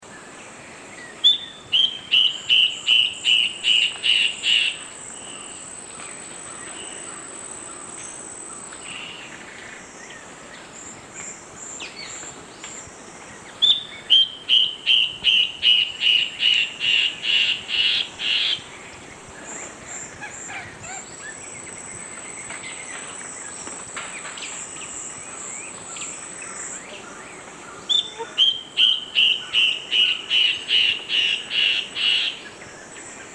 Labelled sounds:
Yellow-browed Antbird (Hypocnemis hypoxantha)
- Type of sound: song
- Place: Explor Napo Lodge, Peru
- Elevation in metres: 120
- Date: 2004-08-13